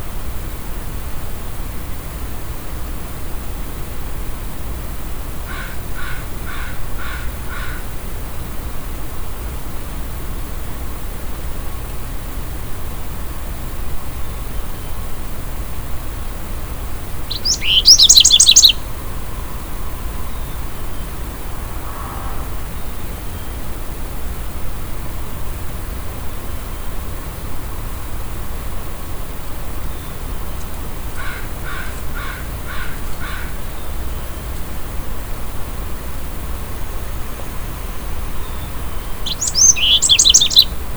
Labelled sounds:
Bewick's Wren (Thryomanes bewickii)
- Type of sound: song